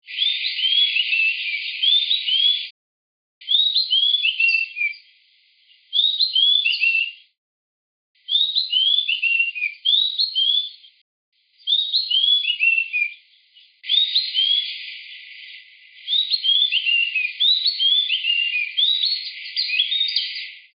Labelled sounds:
Philippine Magpie-Robin (Copsychus mindanensis)
- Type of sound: song
- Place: Luzon (near Mataas Na Kahoy), Batangas, Calabarzon, Philippines
- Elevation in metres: 10
- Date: 2019-07-08 09:00
- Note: I recorded this with a Tascam DR-40 during my stay in Kapusod (in front of Taal lake). The recording has been denoised and trimmed a little. Luxurious vegetation around the place. Please feel free to let me know if you have questions or if you used this sound for a project as I'll be curious about it ! Thanks to Ipat Luna for the identification of this bird based on my recording